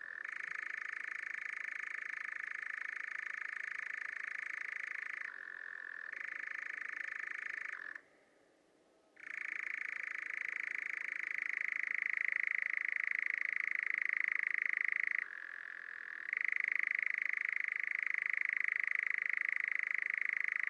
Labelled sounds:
European Nightjar (Caprimulgus europaeus)
- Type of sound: song